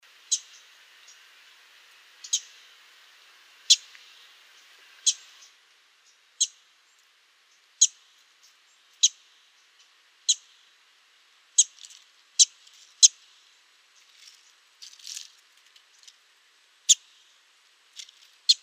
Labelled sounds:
Wilson's Warbler (Cardellina pusilla)
- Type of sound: call
- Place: Las Cabras, Álamos, Sonora, Mexico
- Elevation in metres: 300
- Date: 2014-12-18 08:38